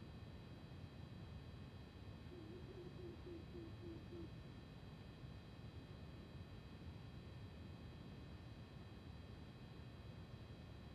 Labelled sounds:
Spectacled Imperial Pigeon (Ducula perspicillata)
- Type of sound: song